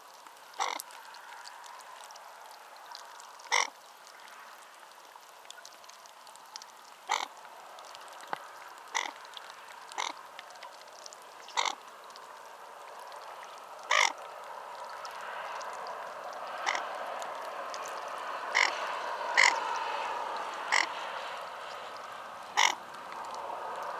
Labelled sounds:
Barrow's Goldeneye (Bucephala islandica)